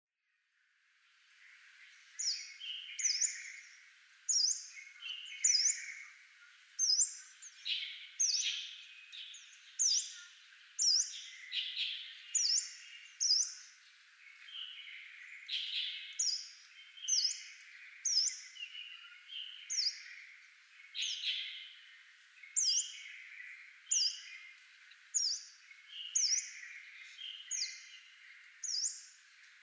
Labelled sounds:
Yellow-browed Warbler (Phylloscopus inornatus)
- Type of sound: call
- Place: Tianlin Community, Shanghai, China
- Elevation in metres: 10
- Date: 2022-04-26 15:00